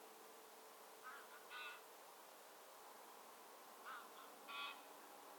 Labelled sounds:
Greylag Goose (Anser anser)
- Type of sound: nocturnal flight call
- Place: Arrondissement de Niort (near Sauzé-Vaussais), Deux-Sèvres, Nouvelle-Aquitaine, France
- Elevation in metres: 150
- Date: 2021-11-06 01:30